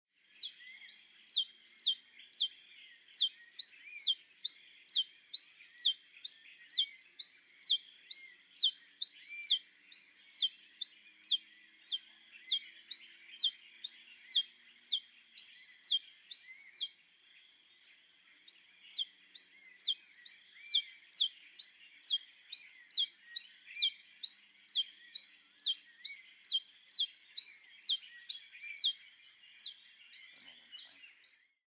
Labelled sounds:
Brown-throated Sunbird (Anthreptes malacensis)
- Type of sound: song
- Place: Kuala Selangor, Selangor, Malaysia
- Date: 2014-06-08 07:00